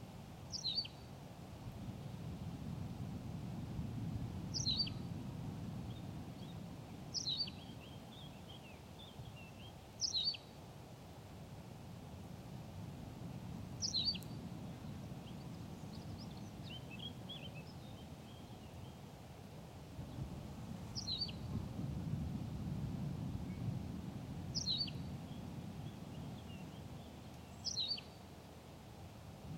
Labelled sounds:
Tawny Pipit (Anthus campestris)
- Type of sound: song